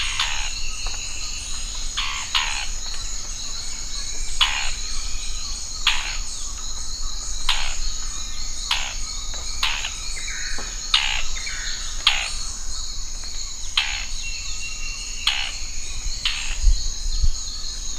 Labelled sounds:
Buff-throated Foliage-gleaner (Automolus ochrolaemus)
- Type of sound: call